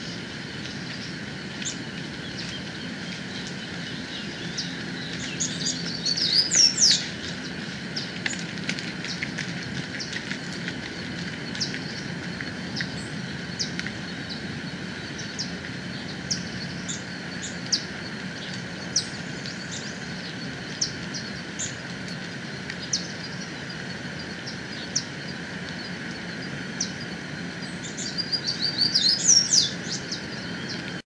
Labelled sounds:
Golden-crowned Warbler (Basileuterus culicivorus)
- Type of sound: song